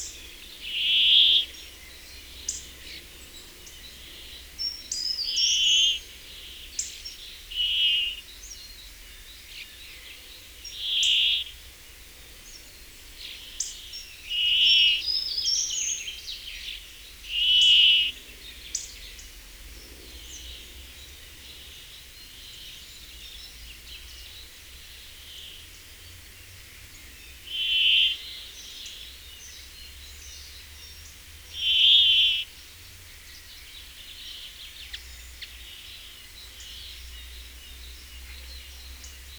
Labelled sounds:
Brambling (Fringilla montifringilla)
- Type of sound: song